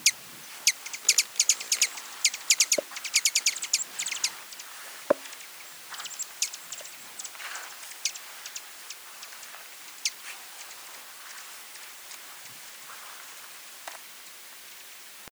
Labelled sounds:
Purple-collared Woodstar (Myrtis fanny)
- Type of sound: call